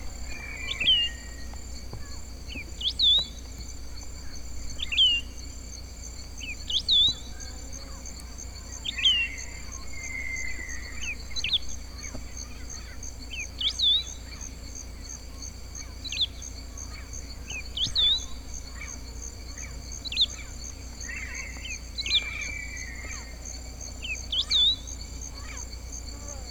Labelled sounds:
Wedge-tailed Grass Finch (Emberizoides herbicola)
- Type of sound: song
- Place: San Lorenzo de Pampa, Beni, BO, Bolivia
- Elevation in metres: 150
- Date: 2005-12-11 18:15
- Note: Habitat: Cerrado grassland. Weather: Clear dusk. Perch height: 5m. Distance to observer: 1m. Id-ed by: Sight. Sex of main vocalizer: ?. Number vocalizing: 2